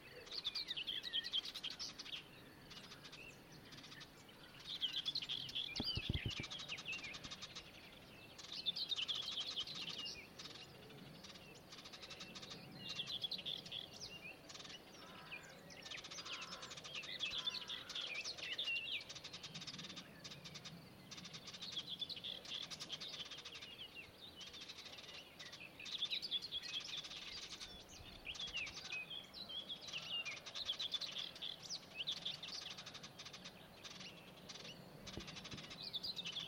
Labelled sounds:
Melodious Warbler (Hippolais polyglotta)
- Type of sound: alarm call
- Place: Saint-Martin-la-Garenne, Yvelines, Île-de-France, France
- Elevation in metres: 90
- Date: 2018-06-16 08:00